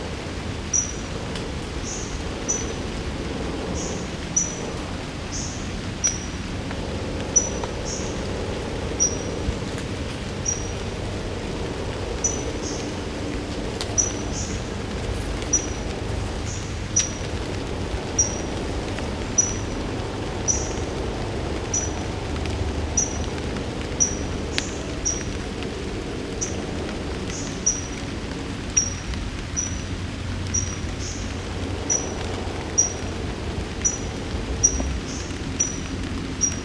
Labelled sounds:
Pale-legged Leaf Warbler (Phylloscopus tenellipes)
- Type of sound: call
- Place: Macritchie Petai Trail (near Singapore), Singapore
- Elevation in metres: 30
- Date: 2021-11-23 16:30